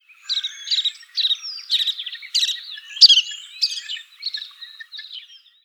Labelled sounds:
Orange River White-eye (Zosterops pallidus)
- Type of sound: song
- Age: adult
- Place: City of Matlosana, Southern DC, North West, South Africa
- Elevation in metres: 1400
- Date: 2019-11-09 05:00